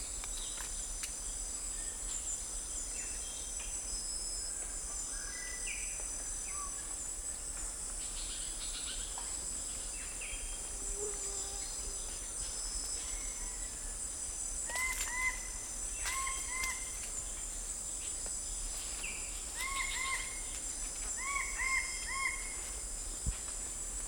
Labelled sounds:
King Bird-of-paradise (Cicinnurus regius)
- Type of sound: call